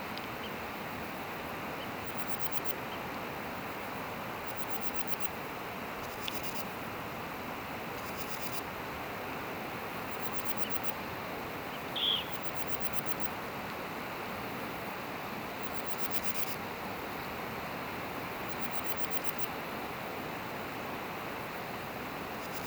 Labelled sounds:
Dunlin (Calidris alpina)